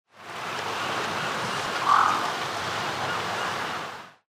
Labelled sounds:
Brandt's Cormorant (Urile penicillatus)
- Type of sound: call
- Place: La Jolla Cove, San Diego County, California, United States
- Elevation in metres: 10
- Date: 2017-01-09 06:59
- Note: several dozen on rocks by ocean, only cormorant species present, one of only two calls I heard in 1/2 hour at this spot, not seen calling